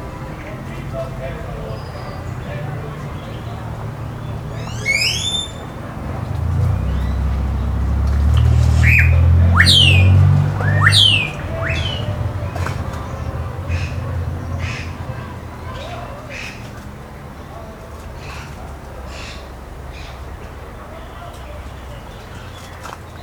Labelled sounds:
Great-tailed Grackle (Quiscalus mexicanus)